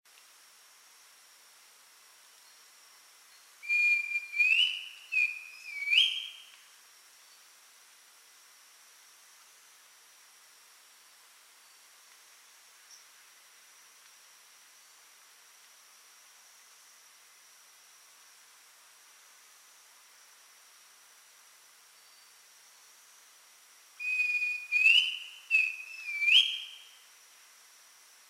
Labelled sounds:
Brown-winged Schiffornis (Schiffornis turdina)
- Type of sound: song
- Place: Estação Ecológica de Murici, Murici, Alagoas, Brazil
- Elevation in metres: 600
- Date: 2017-09-08 16:10
- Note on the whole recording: DCB 738-6